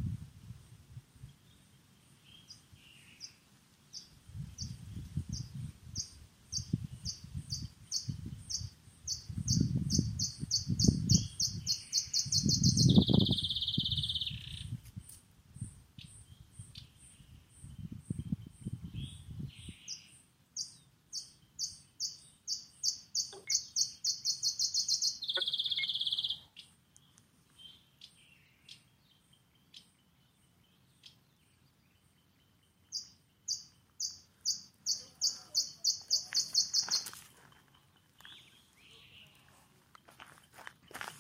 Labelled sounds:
Knysna Warbler (Bradypterus sylvaticus)
- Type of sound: song